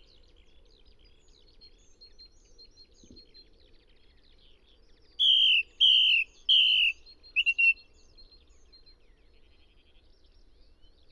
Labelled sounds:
Song Thrush (Turdus philomelos)
- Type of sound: song